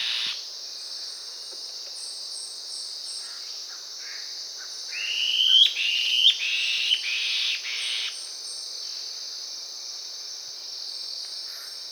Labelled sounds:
White-throated Antbird (Oneillornis salvini)
- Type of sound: song